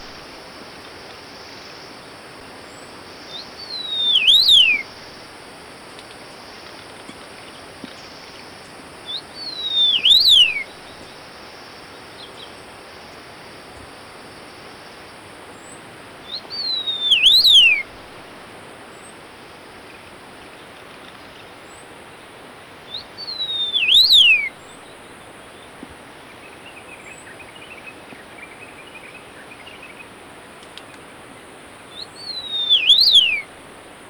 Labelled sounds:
Sunda Bush Warbler (Horornis vulcanius)
- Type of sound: song
- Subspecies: vulcanius
- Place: Gunung Gede National Park, Java, Indonesia
- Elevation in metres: 1600
- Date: 1996-04-06